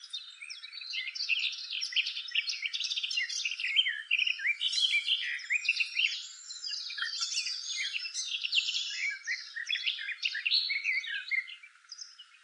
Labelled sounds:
Garden Warbler (Sylvia borin)
- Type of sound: song
- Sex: male, uncertain
- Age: adult, uncertain
- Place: Arrondissement de Boulogne-Billancourt (near Meudon), Hauts-de-Seine, Île-de-France, France
- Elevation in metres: 190
- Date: 2020-05-31 08:00
- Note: Looked like Calandrella brachydactyla on a young Quercus at the edge of a mature forest in a young warm forest. 2 000 < Band-pass < 10 000 Hz